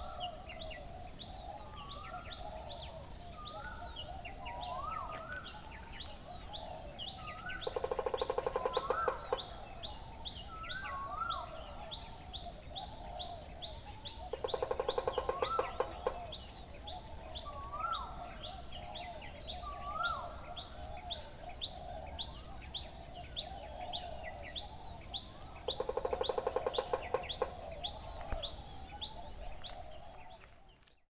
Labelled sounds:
Rufous Woodpecker (Micropternus brachyurus)
- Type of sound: drumming